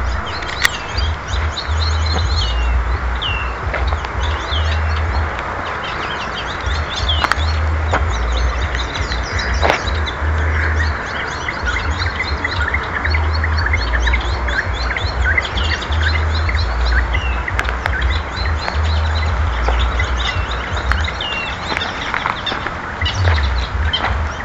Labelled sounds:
Carib Grackle (Quiscalus lugubris)